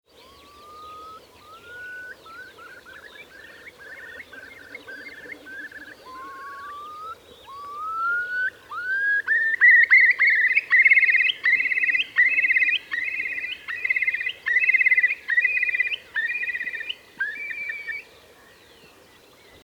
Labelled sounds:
Eurasian Curlew (Numenius arquata)
- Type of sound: song
- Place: Kråks skjutfält, Karlsborg, Västergötland, Sweden
- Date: 2009-04-13